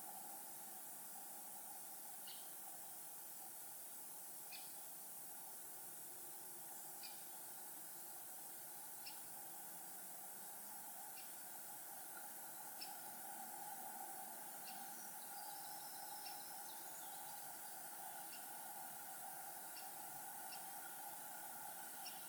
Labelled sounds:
Great Spotted Woodpecker (Dendrocopos major)
- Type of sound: alarm call